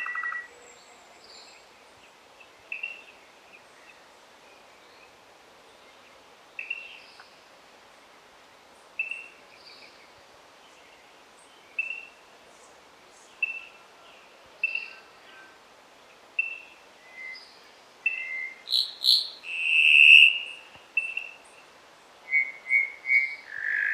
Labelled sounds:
Cuban Solitaire (Myadestes elisabeth)
- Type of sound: song